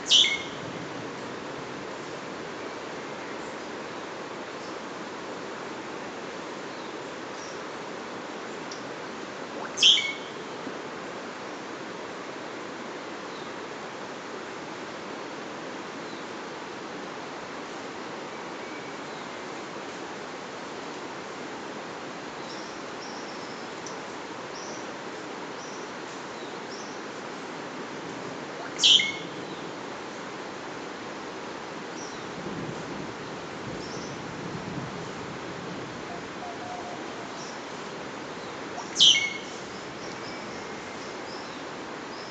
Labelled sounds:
Russet-backed Oropendola (Psarocolius angustifrons)
- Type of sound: song